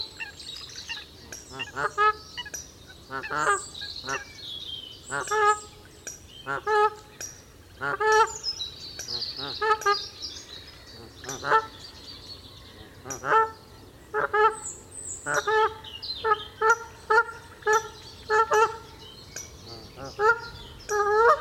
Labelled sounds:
Eurasian Coot (Fulica atra)
- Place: Arrondissement du Blanc (near Mézières-en-Brenne), Indre, Centre-Val de Loire, France
- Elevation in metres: 100
- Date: 2021-03-03